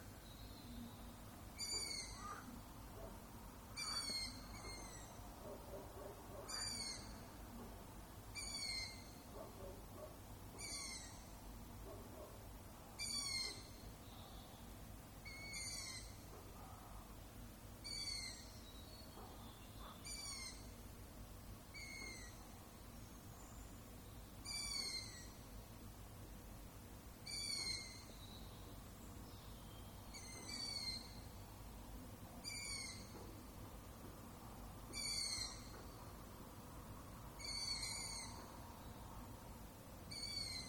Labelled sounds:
Long-eared Owl (Asio otus)
- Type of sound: begging call